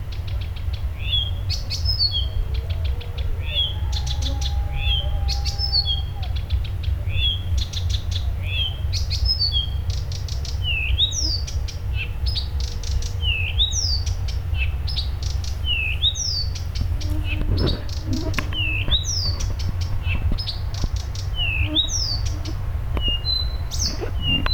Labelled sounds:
Blyth's Reed Warbler (Acrocephalus dumetorum)
- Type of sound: song